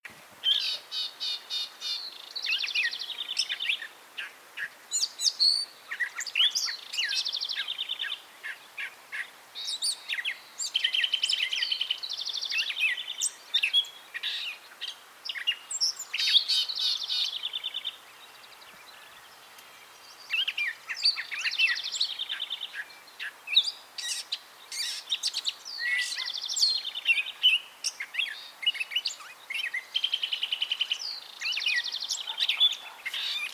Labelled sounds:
Yellow-breasted Chat (Icteria virens)
- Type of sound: song
- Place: Road 22 Okanagan-Similkameen A (near Osoyoos), Okanagan-Similkameen, British Columbia, Canada
- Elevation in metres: 280
- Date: 2017-05-27 16:00